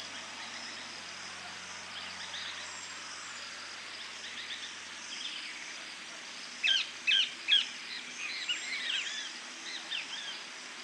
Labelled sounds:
Black-hooded Antwren (Formicivora erythronotos)